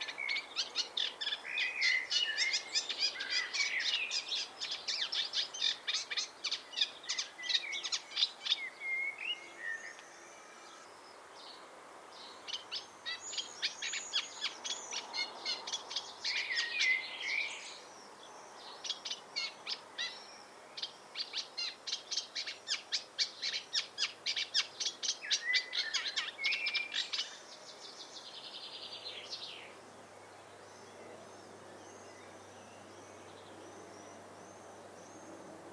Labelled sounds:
Eurasian Reed Warbler (Acrocephalus scirpaceus)
- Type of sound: song